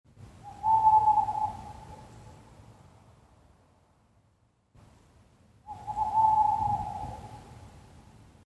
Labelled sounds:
Tawny Owl (Strix aluco)
- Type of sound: song
- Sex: male
- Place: Gmina Włoszakowice (near Włoszakowice), leszczyński, Greater Poland Voivodeship, Poland
- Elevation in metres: 130
- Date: 2022-04-16 21:00
- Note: It was heard after calling boreal owl. Habitat: pine forest (43 years old)